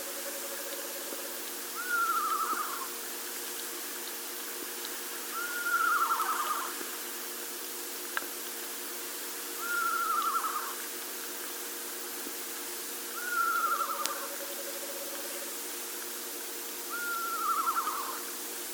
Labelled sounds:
Eastern Screech Owl (Megascops asio)
- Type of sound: song